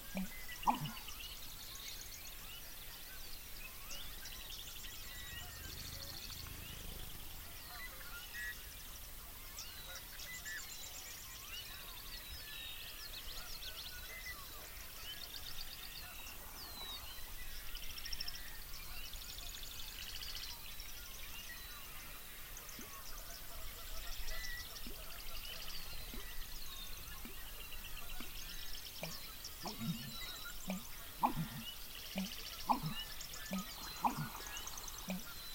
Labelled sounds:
American Bittern (Botaurus lentiginosus)
- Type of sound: pump-er-lunk